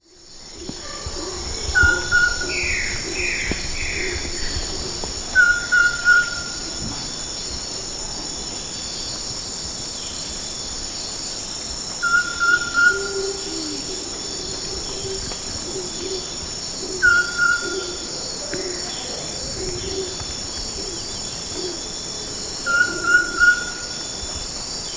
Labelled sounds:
Central American Pygmy Owl (Glaucidium griseiceps)
- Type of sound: song
- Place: Selva Bananito, Limón, Costa Rica
- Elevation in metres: 70
- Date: 2021-10-15 05:05
- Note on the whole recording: Missed the first 6 strophes of this song bout (each strophe with only two notes) before the beginning of this cut. Light filtering applied to mitigate insect noise and bring the target vocalization forward